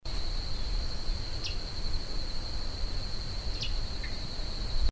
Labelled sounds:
Red Tanager (Piranga flava)
- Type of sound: call
- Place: Campo Avalos, Rio Mirinay-cerca Casco Cambai, Monte Caseros, Corrientes, Argentina
- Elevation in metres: 80
- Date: 2010-08-19